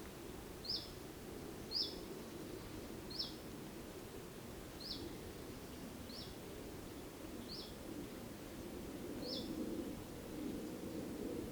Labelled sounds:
Common Chiffchaff (Phylloscopus collybita)
- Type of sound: call